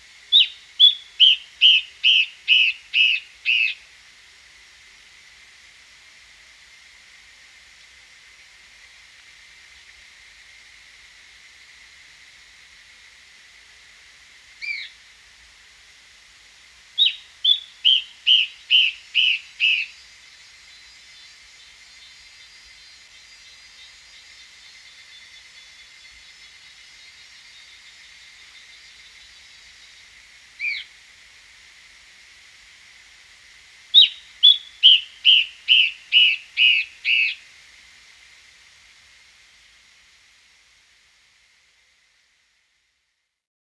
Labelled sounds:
Yellow-browed Antbird (Hypocnemis hypoxantha)
- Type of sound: song